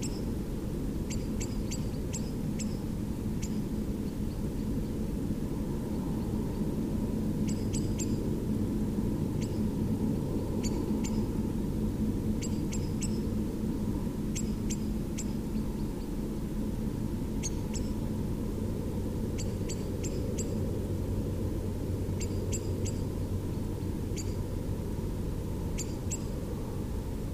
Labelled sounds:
Common Blackbird (Turdus merula)
- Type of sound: alarm call